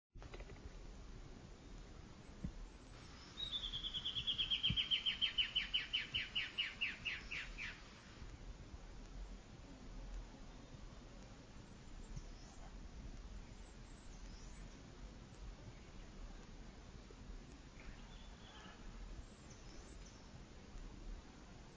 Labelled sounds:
White-bellied Antbird (Myrmeciza longipes)
- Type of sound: song
- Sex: female, male
- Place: Hato La Hidra, Las Vegas, Cojedes 9.21, -68.32, Venezuela
- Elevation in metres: 110
- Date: 2004-02-15 09:30
- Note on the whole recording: Three songs of one bird of unknown sex. Found in secondary forest with some undergrowth